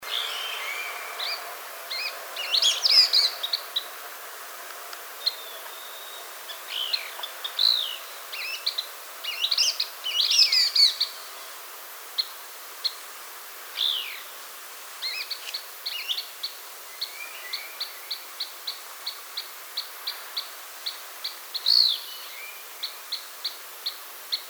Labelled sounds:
Couch's Kingbird (Tyrannus couchii)
- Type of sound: call, song
- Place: S of town on highway, Cozumel Is., Quintana Roo, Mexico
- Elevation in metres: 5
- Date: 1999-12-03 06:00
- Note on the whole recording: Response from pair south of town (by 'Grass Restaurant Bar and Concert Hall'). According to S Howell (who was present), this is the first record from Cozumel Is. First noticed the previous day